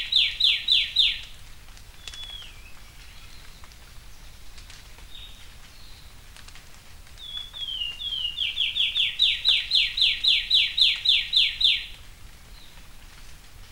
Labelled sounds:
Riverbank Warbler (Myiothlypis rivularis)
- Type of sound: song